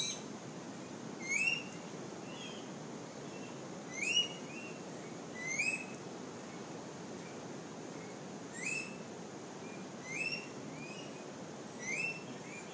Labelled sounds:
Samoan Starling (Aplonis atrifusca)
- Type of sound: call